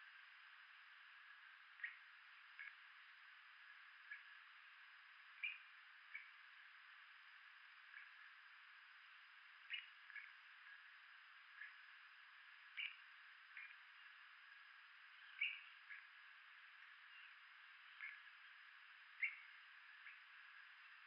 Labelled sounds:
Swainson's Thrush (Catharus ustulatus)
- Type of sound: call